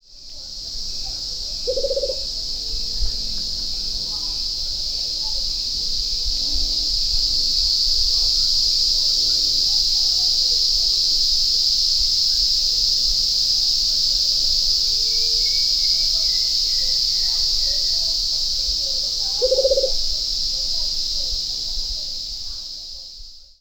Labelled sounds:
Rufous-capped Motmot (Baryphthengus ruficapillus)
- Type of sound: duet
- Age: adult
- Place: Campos do Jordão, São Paulo, Brazil
- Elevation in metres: 1200
- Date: 2021-03-14 18:00